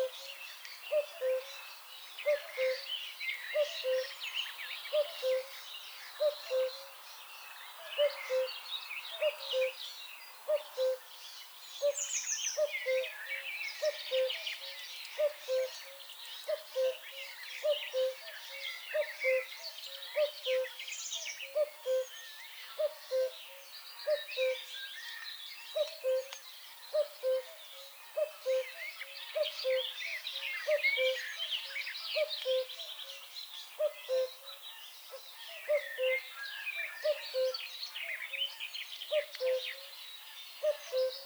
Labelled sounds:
Common Cuckoo (Cuculus canorus)